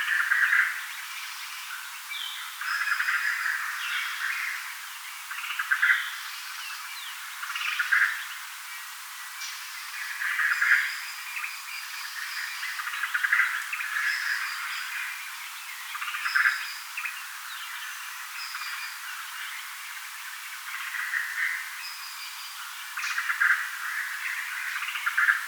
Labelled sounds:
Little Greenbul (Eurillas virens)
- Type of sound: call